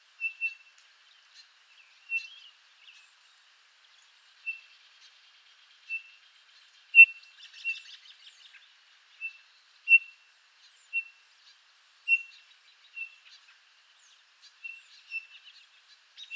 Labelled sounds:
Townsend's Solitaire (Myadestes townsendi)
- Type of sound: call